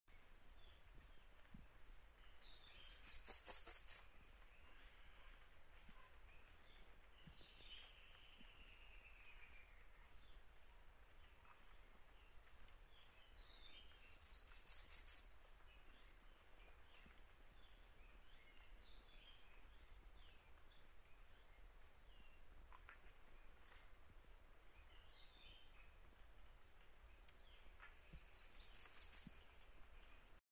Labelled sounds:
Slate-throated Whitestart (Myioborus miniatus)
- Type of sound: song
- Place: Yacambu NP, Lara, Venezuela
- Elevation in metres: 1300
- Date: 1997-12-21 09:00
- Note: ID certainty 100%. (Archiv. tape 63 side A track 15 seq. A)